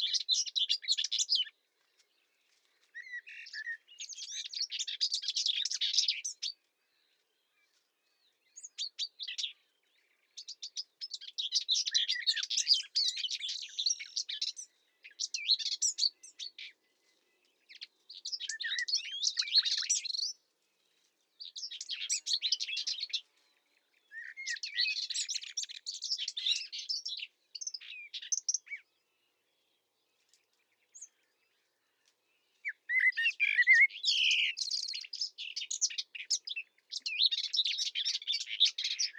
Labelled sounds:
Common Whitethroat (Curruca communis)